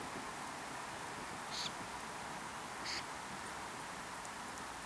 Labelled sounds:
Common Snipe (Gallinago gallinago)
- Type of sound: flight call, nocturnal flight call
- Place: Gif-sur-Yvette, Essonne, Île-de-France, France
- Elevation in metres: 60
- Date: 2020-12-02 17:30